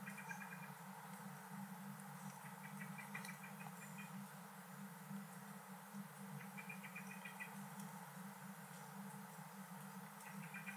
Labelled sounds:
Common Blackbird (Turdus merula)
- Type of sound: call